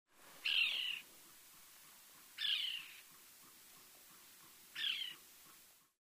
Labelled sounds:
Black-capped Donacobius (Donacobius atricapilla)
- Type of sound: call
- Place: Caño La Rompida, Vichada, Colombia
- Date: 2021-11-21 16:00